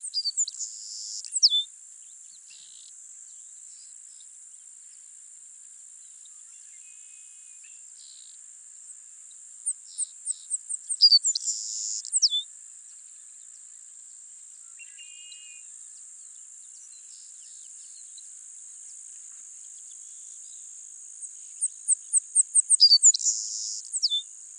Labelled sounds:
Savannah Sparrow (Passerculus sandwichensis)
- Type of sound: song
- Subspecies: brunnescens
- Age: adult
- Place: Parque Estatal Sierra Morelos, Toluca de Lerdo, Toluca, Estado de México, Mexico
- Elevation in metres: 2700
- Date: 2021-08-19 10:00